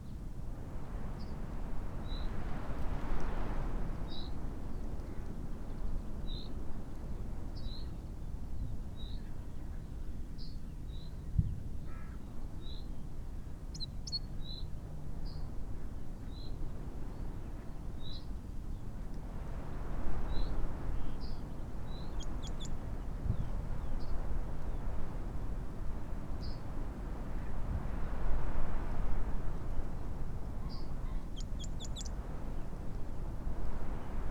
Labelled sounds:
Corn Bunting (Emberiza calandra)